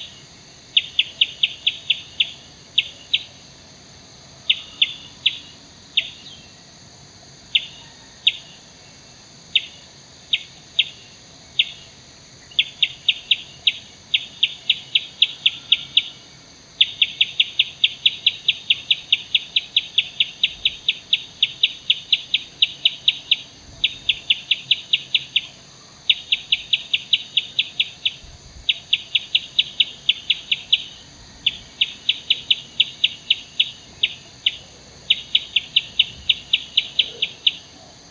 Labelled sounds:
Long-billed Spiderhunter (Arachnothera robusta)
- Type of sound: call
- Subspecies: robusta
- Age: adult
- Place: Peninsular Malaysia (near Kampar), Perak, Malaysia
- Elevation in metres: 50
- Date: 2020-11-30 08:50
- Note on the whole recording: The Long-billed Spiderhunter is a fairly vocal bird when feeding, when moving from tree to tree or at times calling out from a tall perch. I managed a number of recordings of calls. It is hard to say that any of these are ‘songs’ and most sound like territorial or contact calls. There were two main forms that I heard, both using the same vocalisation but in different ways. The second is a faster ‘chit’ or ‘chip’ note that comes in rapid runs or bursts of 7-30 notes that is repeated frequently. I counted 300 notes per minute. This can also continue for long durations of a few minutes. I suspect this is territorial call type. A recording of this call type can be heard here